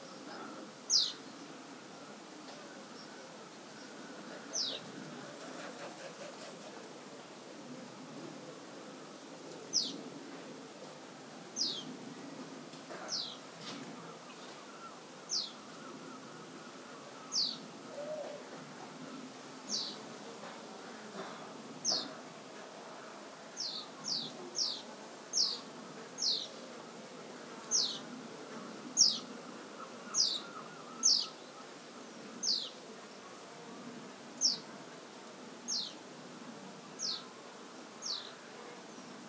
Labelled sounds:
Common House Martin (Delichon urbicum)